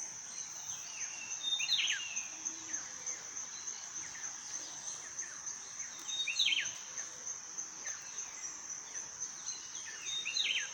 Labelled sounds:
Rufous-breasted Wren (Pheugopedius rutilus)
- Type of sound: song